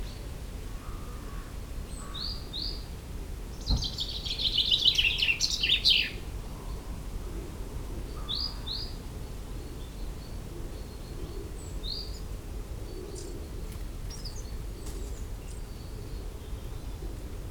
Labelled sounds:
Great Tit (Parus major)
- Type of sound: call
- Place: Ryedale District (near West Lutton), North Yorkshire, England, United Kingdom
- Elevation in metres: 100
- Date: 2016-02-14 08:13
- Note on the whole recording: Great tit calls ... not filtered ... open lavaliers clipped to twigs ... background noise ... bird scarers ... time edited